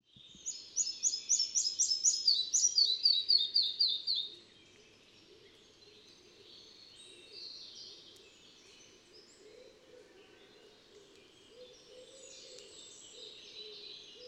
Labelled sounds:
Red-breasted Flycatcher (Ficedula parva)
- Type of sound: song
- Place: Höganäs, Skåne län, Sweden
- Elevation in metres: 100
- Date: 2018-05-23 08:00